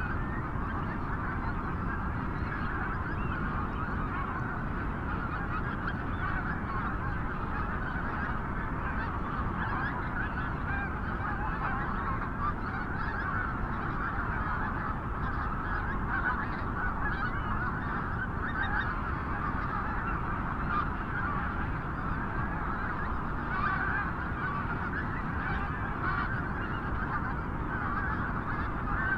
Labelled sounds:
Pink-footed Goose (Anser brachyrhynchus)